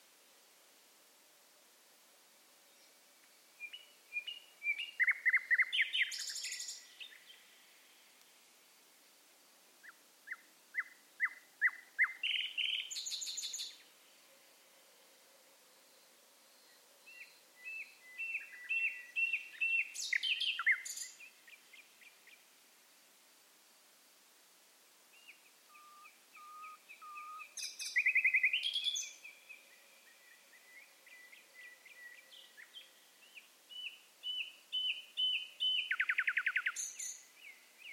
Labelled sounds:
Common Nightingale (Luscinia megarhynchos)
- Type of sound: song